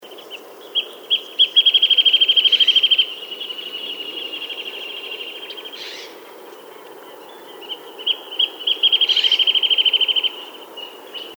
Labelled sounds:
Wrentit (Chamaea fasciata)
- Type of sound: song
- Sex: male
- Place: Rattlesnake Rd, El Dorado County, California, United States
- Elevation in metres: 340
- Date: 2024-02-16 7:33